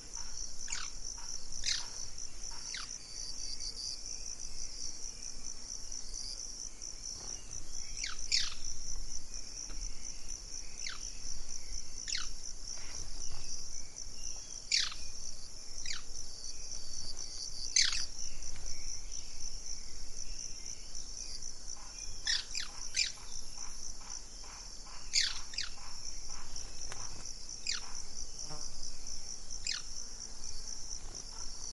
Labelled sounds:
White-bearded Manakin (Manacus manacus)
- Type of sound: call